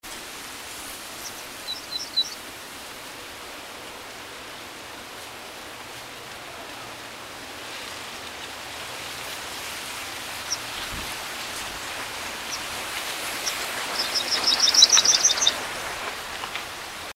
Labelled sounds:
Swamp Sparrow (Melospiza georgiana)
- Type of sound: song
- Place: Bailey Tract, Sanibel Island, Lee, Florida, United States
- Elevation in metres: 0
- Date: 2013-04-08 10:00